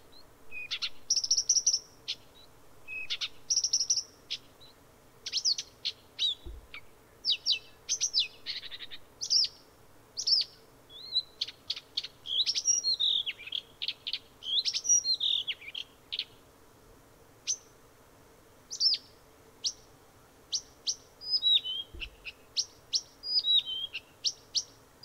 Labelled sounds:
Blyth's Reed Warbler (Acrocephalus dumetorum)